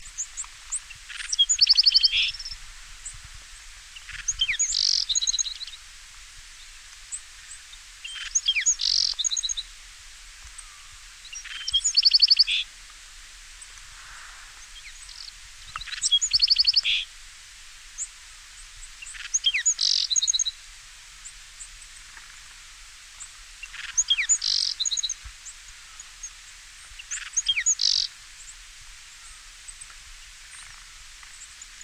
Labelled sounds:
Black-throated Sparrow (Amphispiza bilineata)
- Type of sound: song
- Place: Madera Canyon area, AZ, United States
- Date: 2007-02-16 07:15
- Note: ID certainty 100%. (Archiv. tape 500 side A track 163 seq. A)